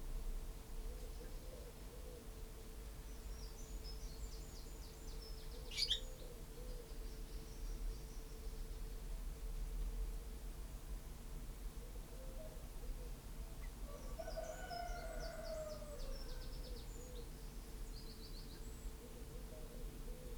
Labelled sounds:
Barn Swallow (Hirundo rustica)
- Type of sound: call